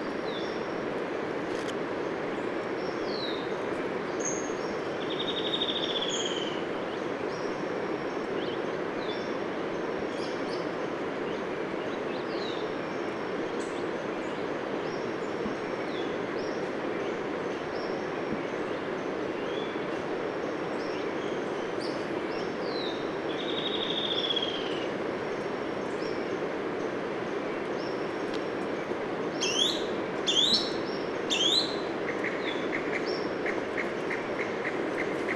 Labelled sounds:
Zimmer's Flatbill (Tolmomyias assimilis)
- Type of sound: song?